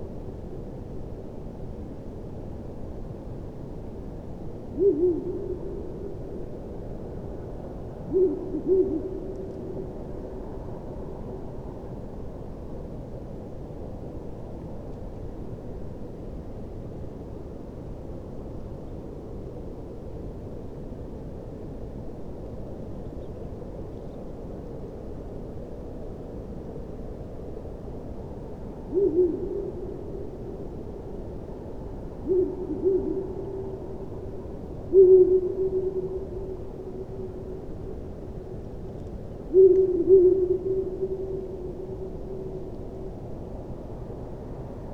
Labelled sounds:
Ural Owl (Strix uralensis)
- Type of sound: song